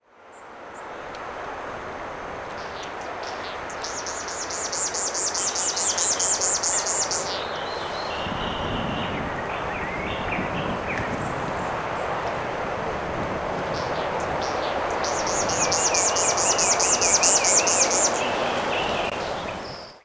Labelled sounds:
Bananaquit (Coereba flaveola)
- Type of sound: song
- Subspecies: bahamensis
- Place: South Abaco, Bahamas
- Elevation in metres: 0
- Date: 2010-03-30 10:00